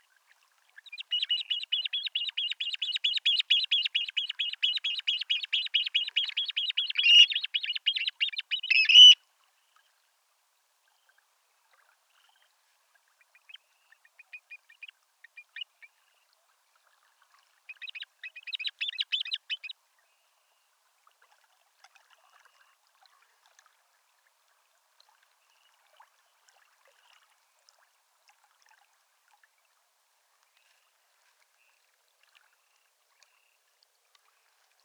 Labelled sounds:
Western Grebe (Aechmophorus occidentalis)